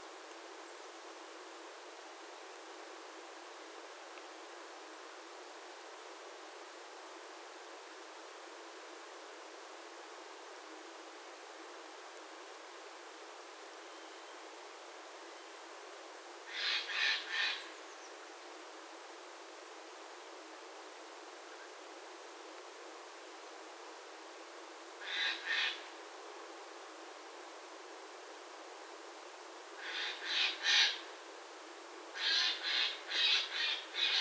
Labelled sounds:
Eurasian Jay (Garrulus glandarius)
- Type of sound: call